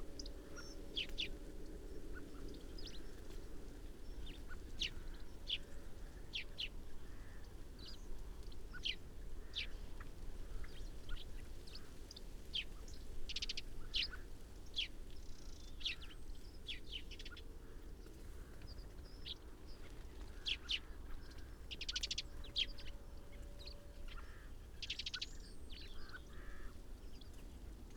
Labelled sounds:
Eurasian Tree Sparrow (Passer montanus)
- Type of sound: call